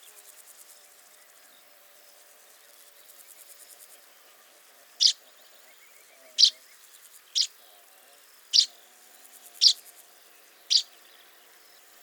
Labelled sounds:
Eurasian Tree Sparrow (Passer montanus)
- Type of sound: call